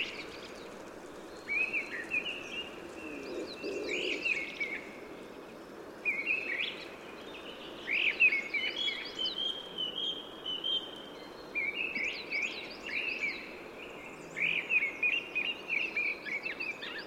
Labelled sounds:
Mistle Thrush (Turdus viscivorus)
- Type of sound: song